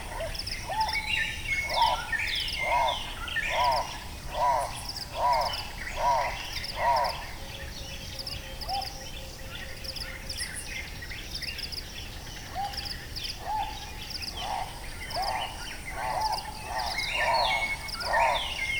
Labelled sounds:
Schalow's Turaco (Tauraco schalowi)
- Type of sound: call
- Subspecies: schalowi
- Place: Simonga, Livingstone, Southern, Zambia
- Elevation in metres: 900
- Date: 2013-03-06 06:00